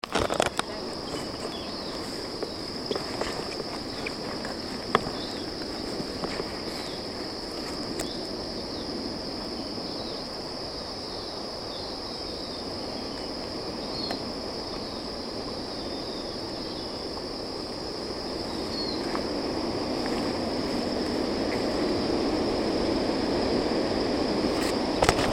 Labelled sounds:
Silvereye (Zosterops lateralis)
- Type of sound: call
- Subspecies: lateralis
- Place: Burnt Pine Botanic Gardens, Australia
- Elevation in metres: 160
- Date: 2013-01-28 11:30